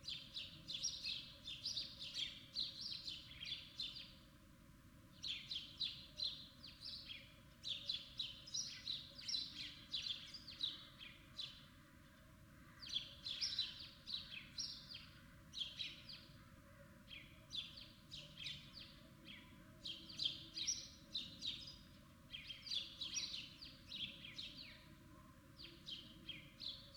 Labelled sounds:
House Sparrow (Passer domesticus)